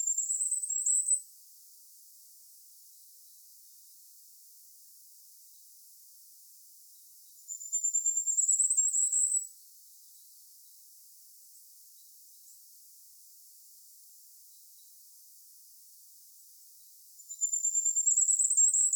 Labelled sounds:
Common Firecrest (Regulus ignicapilla)
- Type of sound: song